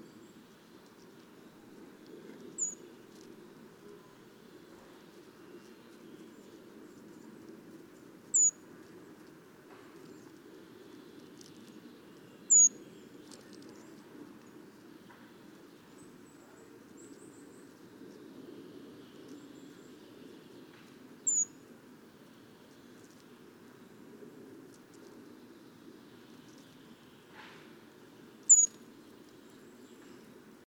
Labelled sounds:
Eurasian Treecreeper (Certhia familiaris)
- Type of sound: call